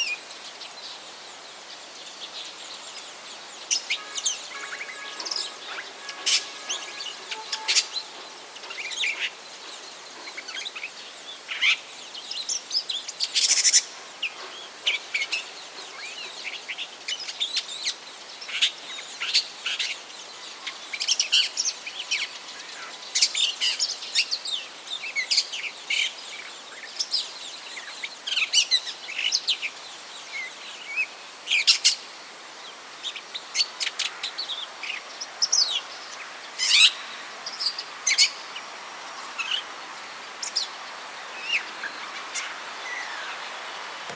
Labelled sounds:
Burmese Shrike (Lanius collurioides)